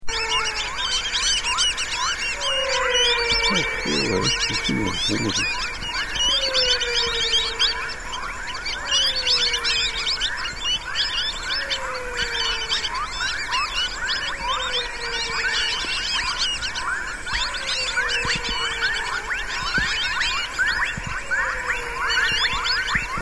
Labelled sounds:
Black-bellied Whistling Duck (Dendrocygna autumnalis)
- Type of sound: flight call
- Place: Guus Knijnenburg's Farm, Santa Cruz, Bolivia
- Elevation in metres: 275
- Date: 1994-02-12 19:05
- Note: V-formations overhead. Quite dark now